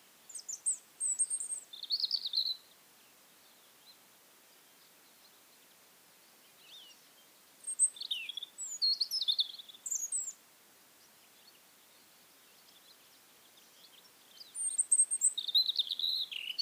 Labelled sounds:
European Robin (Erithacus rubecula)